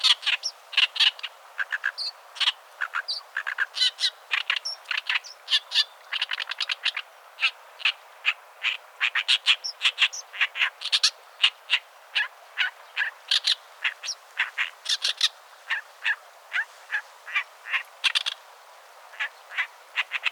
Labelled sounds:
Oriental Reed Warbler (Acrocephalus orientalis)
- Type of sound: song